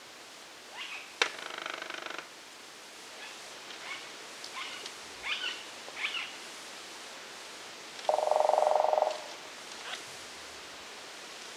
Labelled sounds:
Ochre-backed Woodpecker (Celeus ochraceus)